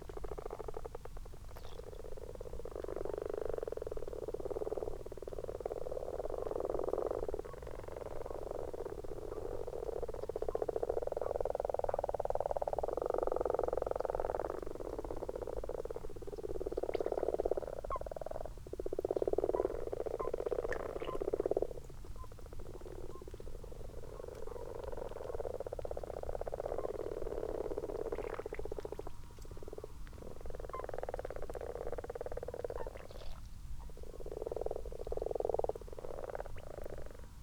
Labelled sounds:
Common Frog (Rana temporaria)
- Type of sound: advertisement call